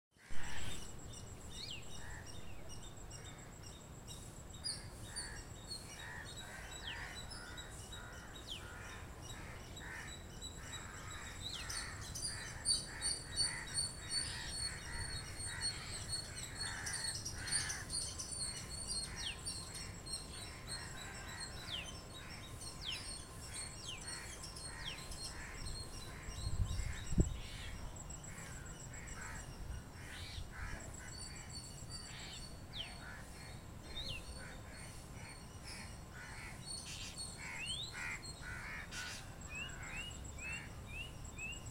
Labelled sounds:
Black Drongo (Dicrurus macrocercus)
- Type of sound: call
- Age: adult
- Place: Visakhapatnam, Vishakhapatnam, Andhra Pradesh, India
- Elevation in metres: 10
- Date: 2021-09-21 07:30
- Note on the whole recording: Black drongo vocalizing